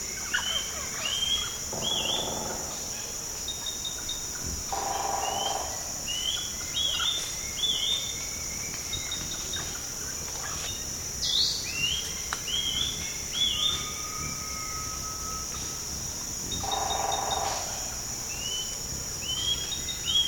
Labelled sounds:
Grey-crowned Flatbill (Tolmomyias poliocephalus)